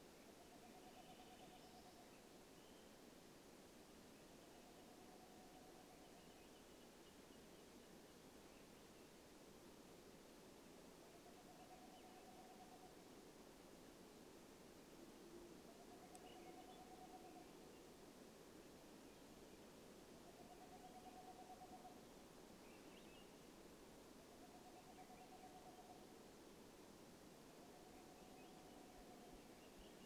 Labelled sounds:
Boreal Owl (Aegolius funereus)
- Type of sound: song
- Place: Carcross, Yukon, Canada
- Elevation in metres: 700
- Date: 2021-05-30 03:00